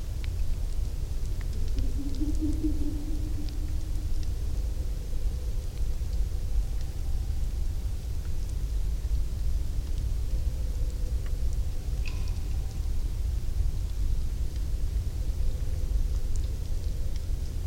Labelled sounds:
Ural Owl (Strix uralensis)
- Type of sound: song